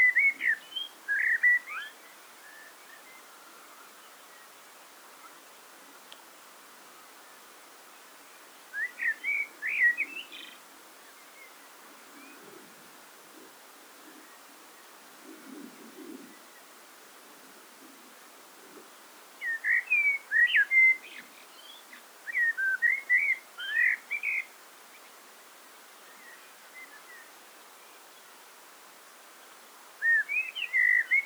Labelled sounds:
Common Blackbird (Turdus merula)
- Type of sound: song